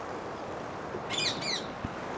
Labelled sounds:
Rose-ringed Parakeet (Psittacula krameri)
- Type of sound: call
- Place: Hel, Powiat pucki, Pomorskie, Poland
- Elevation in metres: 20
- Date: 2021-11-12 09:00